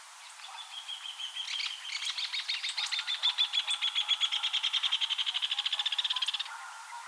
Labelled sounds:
Rufous Hornero (Furnarius rufus)
- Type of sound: duet, song
- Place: Ubajay, Colón Department, Entre Ríos Province, Argentina
- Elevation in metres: 40
- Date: 2023-07-18 09:30